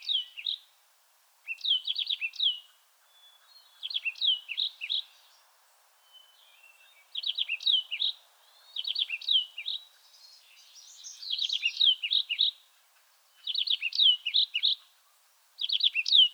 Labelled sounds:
Olive Warbler (Peucedramus taeniatus)
- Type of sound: dawn song